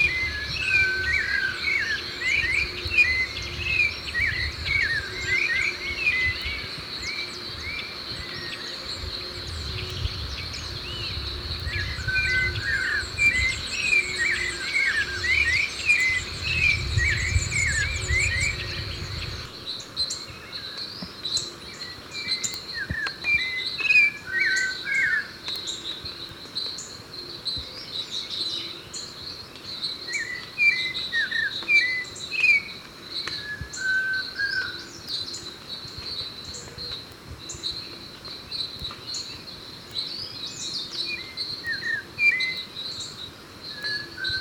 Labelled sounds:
Ecuadorian Thrush (Turdus maculirostris)
- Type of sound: song